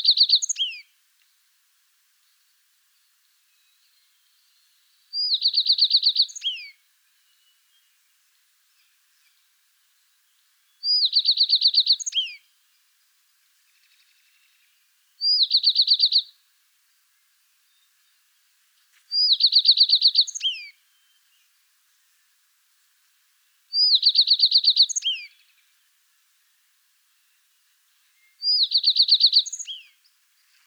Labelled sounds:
Yellow-eyed Junco (Junco phaeonotus)
- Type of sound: song